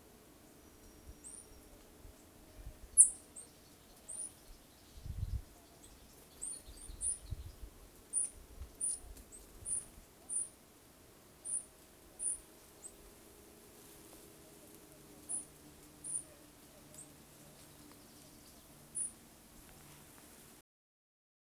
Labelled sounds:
Grey-browed Brushfinch (Arremon assimilis)